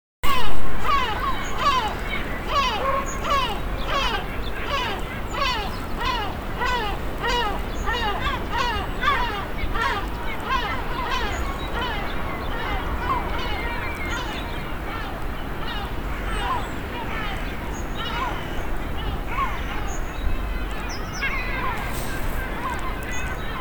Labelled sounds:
Yellow-legged Gull (Larus michahellis)
- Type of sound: flight call
- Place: Mangalia, Municipiul Mangalia, Județul Constanța, Romania
- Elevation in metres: 10
- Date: 2023-01-22 07:50